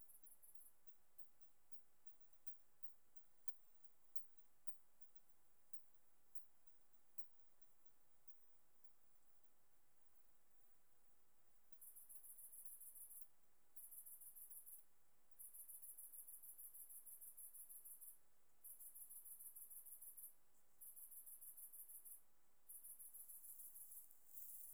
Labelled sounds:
Great Green Bush-cricket (Tettigonia viridissima)
- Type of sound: calling song